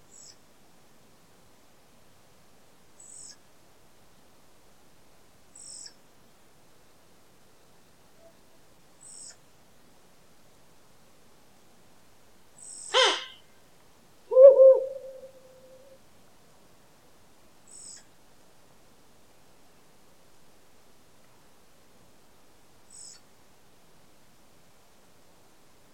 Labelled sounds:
Himalayan Owl (Strix nivicolum)